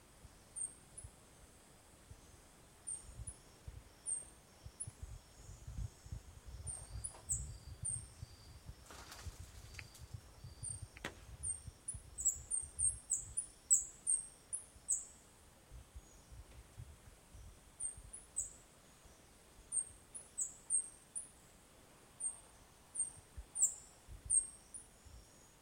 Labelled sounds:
Tooth-billed Hummingbird (Androdon aequatorialis)